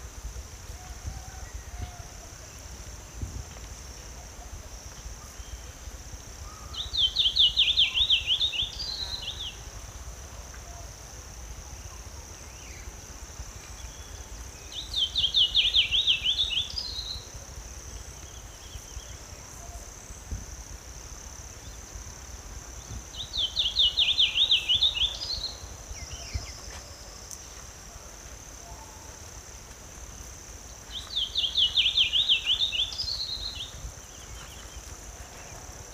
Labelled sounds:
Masked Yellowthroat (Geothlypis aequinoctialis)
- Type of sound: song